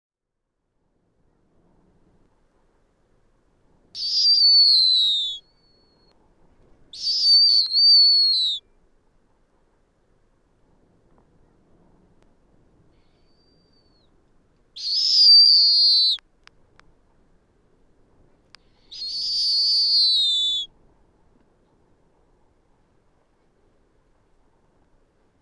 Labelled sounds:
Snowy Owl (Bubo scandiacus)
- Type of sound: begging call
- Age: juvenile
- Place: Norrbottens län, Sweden
- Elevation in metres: 400
- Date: 2015-07-13 17:37